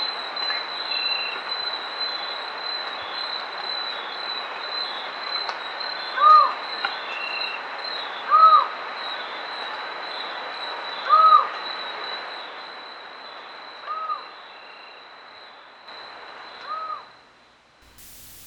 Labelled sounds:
Collared Forest Falcon (Micrastur semitorquatus)
- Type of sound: song